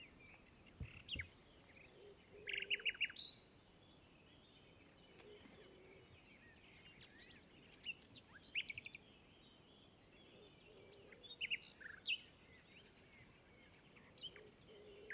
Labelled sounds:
Common Nightingale (Luscinia megarhynchos)
- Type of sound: song
- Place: LE SENTIER DU CASTOR (near Eurre), Drôme, Auvergne-Rhône-Alpes, France
- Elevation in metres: 160
- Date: 2024-04-30 09:30